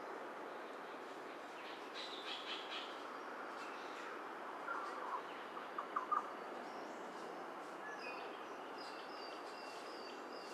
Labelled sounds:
Green Oriole (Oriolus flavocinctus)